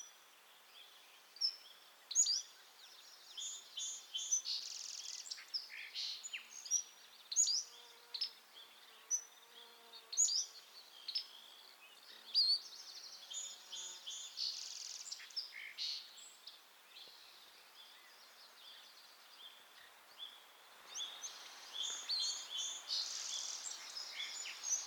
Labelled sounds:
Pacific-slope Flycatcher (Empidonax difficilis)
- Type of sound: song